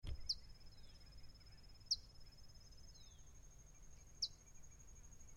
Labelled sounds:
Rufous-collared Sparrow (Zonotrichia capensis)
- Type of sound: call
- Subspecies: hypoleuca
- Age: adult
- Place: Colón, Departamento Colón, Entre Ríos, Argentina
- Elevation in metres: 10
- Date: 2020-03-25 18:00